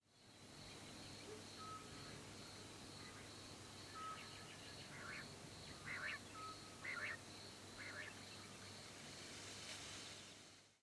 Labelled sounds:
Common Quail (Coturnix coturnix)
- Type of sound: nocturnal flight call
- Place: Barjac, Gard, Occitanie, France
- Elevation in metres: 170
- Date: 2020-05-22 23:30